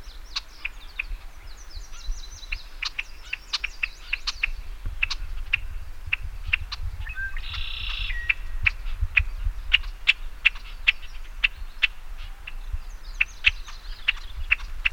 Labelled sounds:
Red-winged Blackbird (Agelaius phoeniceus)
- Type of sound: call